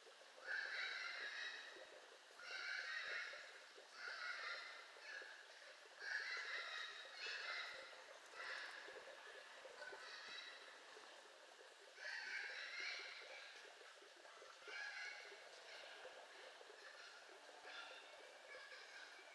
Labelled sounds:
Eared Quetzal (Euptilotis neoxenus)
- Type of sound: song